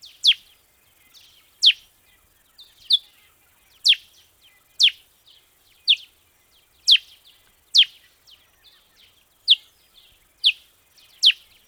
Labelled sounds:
New Holland Honeyeater (Phylidonyris novaehollandiae)
- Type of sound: song